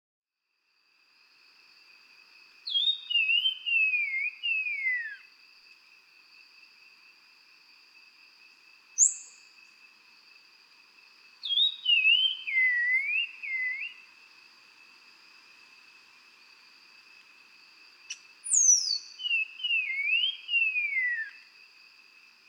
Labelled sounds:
Red-and-black Grosbeak (Periporphyrus erythromelas)
- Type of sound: call, song
- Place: Brownsberg, Brokopondo, Suriname
- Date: 2014-03-19 06:00